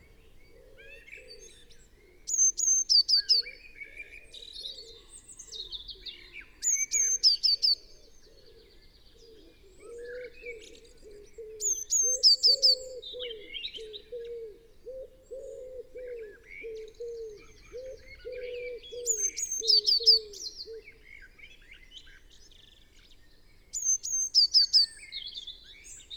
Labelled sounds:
Eurasian Blue Tit (Cyanistes caeruleus)
- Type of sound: call